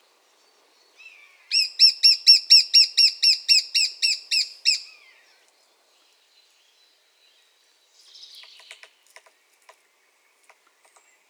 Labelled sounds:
Lesser Spotted Woodpecker (Dryobates minor)
- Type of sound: drumming, song
- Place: Włodawa (near Wlodawa), włodawski, lubelskie, Poland
- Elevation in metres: 170
- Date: 2019-03-20 09:00